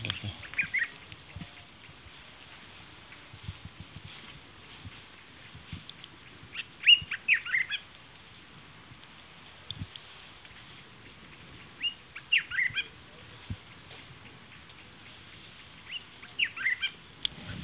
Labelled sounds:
Dark-capped Bulbul (Pycnonotus tricolor)
- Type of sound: song
- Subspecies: layardi
- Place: Lazy Lagoon, Ras Kutani, Tanzania
- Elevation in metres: 5
- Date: 2012-12-10 14:00
- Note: Zoom H4n Røde videomic changed due to respons from Erik eggenkamp